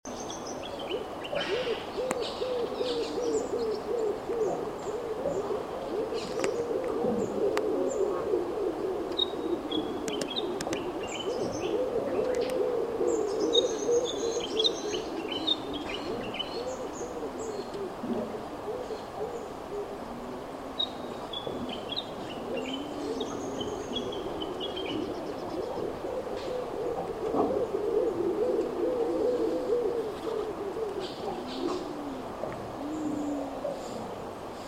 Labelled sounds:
Island Imperial Pigeon (Ducula pistrinaria)
- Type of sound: call, waves
- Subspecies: vanwyckii
- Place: Restorf Island, Kimbe Bay, New Britain, Papua New Guinea
- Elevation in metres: 0
- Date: 2014-08-04 09:00